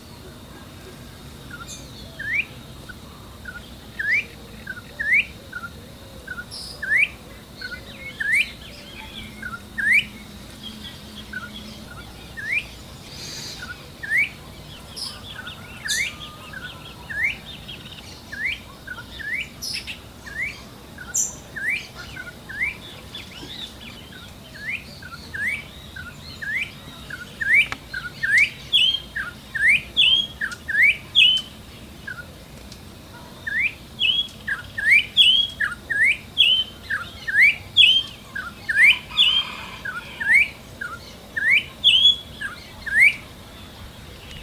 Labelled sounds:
Orange-backed Troupial (Icterus croconotus)
- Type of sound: song
- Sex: male
- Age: adult
- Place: Goiânia, Goiânia, Goiás, Brazil
- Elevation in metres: 800
- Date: 2022-02-04 06:30